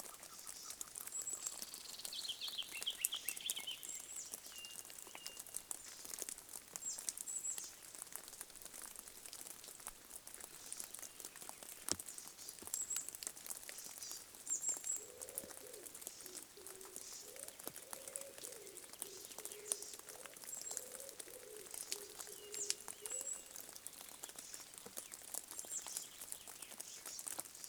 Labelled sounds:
Coal Tit (Periparus ater)
- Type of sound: call